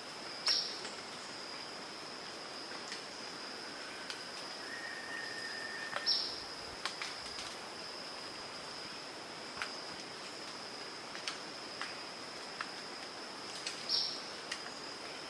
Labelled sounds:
Ornate Flycatcher (Myiotriccus ornatus)
- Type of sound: call